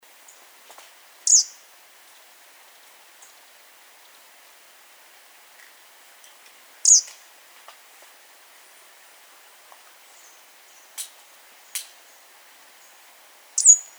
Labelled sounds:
Red Warbler (Cardellina rubra)
- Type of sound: call
- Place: Cerro San Felipe, Oaxaca, Mexico
- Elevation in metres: 2900
- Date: 2015-01-27 16:00
- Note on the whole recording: Calls in response to playback from a bird about 3-5m up in pine-oak-dougfir forest along stream